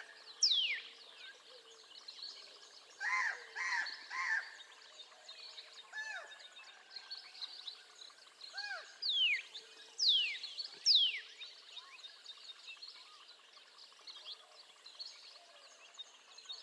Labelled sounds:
Northern Cardinal (Cardinalis cardinalis)
- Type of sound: song